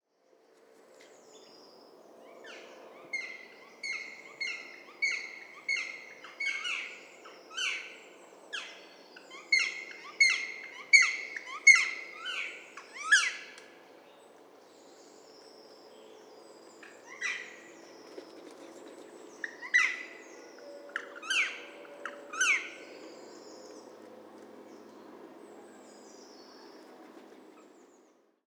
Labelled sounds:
Black Woodpecker (Dryocopus martius)
- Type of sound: duet
- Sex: female, male
- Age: adult
- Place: Pumphusberget, Ågesta, Sweden
- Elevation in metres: 20
- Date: 2024-02-24 10:00
- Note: High excitement calls from two females and a male during dispute on breeding territory